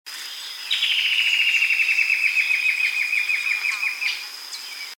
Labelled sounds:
Straight-billed Woodcreeper (Dendroplex picus)
- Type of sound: song
- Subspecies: picus
- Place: Murici, Alagoas, Brazil
- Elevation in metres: 550
- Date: 2001-11-12 06:12
- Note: Forest edge outside reserve